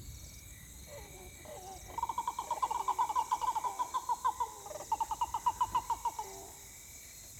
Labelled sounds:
Great Blue Turaco (Corythaeola cristata)
- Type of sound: duet
- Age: adult
- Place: Bekomi, Lekoko, Haut-Ogooué, Gabon
- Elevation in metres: 650
- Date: 2023-03-05 18:00